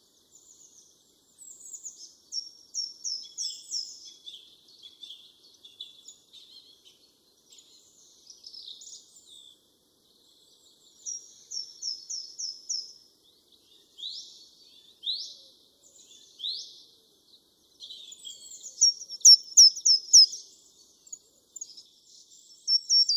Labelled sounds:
Short-toed Treecreeper (Certhia brachydactyla)